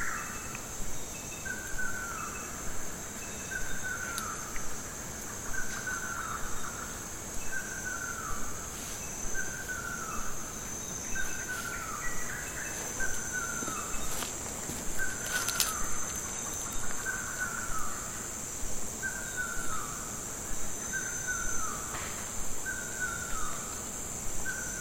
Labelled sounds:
Red-chested Cuckoo (Cuculus solitarius)